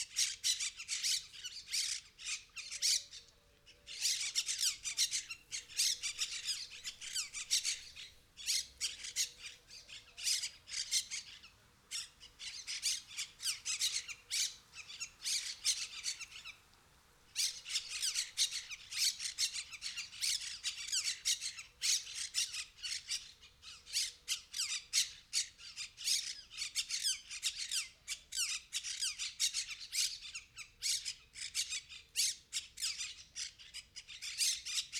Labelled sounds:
Monk Parakeet (Myiopsitta monachus)
- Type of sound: call